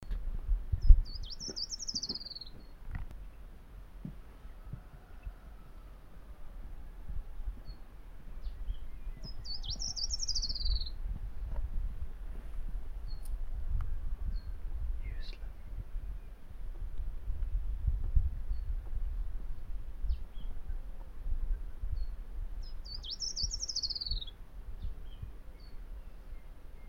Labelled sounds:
Short-toed Treecreeper (Certhia brachydactyla)
- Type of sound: song
- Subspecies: mauritanica
- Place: Oussertek, Al Haouz, Marrakech-Safi, Morocco
- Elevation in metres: 2100
- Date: 2019-03-28 16:30